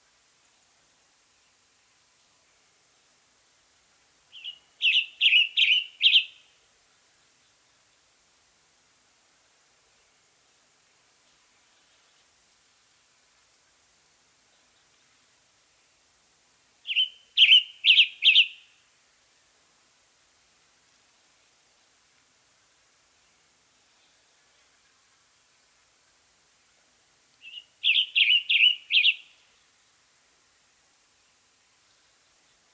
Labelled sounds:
Western Tanager (Piranga ludoviciana)
- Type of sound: song